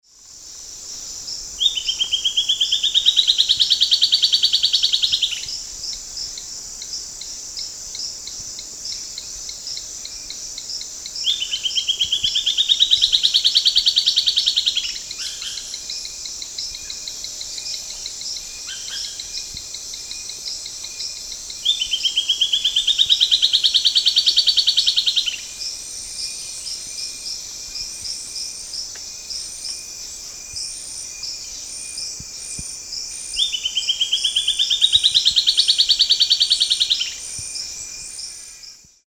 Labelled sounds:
Silvered Antbird (Sclateria naevia)
- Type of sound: song
- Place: Amazon Manu Lodge, Madre de Dios, Peru
- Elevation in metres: 260
- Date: 2011-10-10 8:01
- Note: After playback. Not seen well. Probably male. Along creek in terra firme